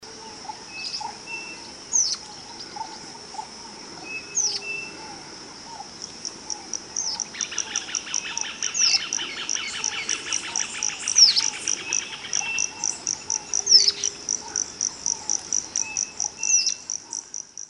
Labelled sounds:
Greenish Elaenia (Myiopagis viridicata)
- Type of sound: call
- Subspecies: viridicata
- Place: Mocambinho, MG, Brazil
- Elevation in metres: 550
- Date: 1999-12-20 09:15
- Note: Edge of dry forest